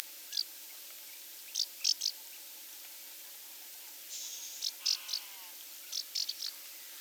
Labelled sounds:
Common House Martin (Delichon urbicum)
- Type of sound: flight call
- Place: Nordfriesland (near Vollerwiek), Schleswig-Holstein, Germany
- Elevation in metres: 0
- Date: 2023-08-21 21:15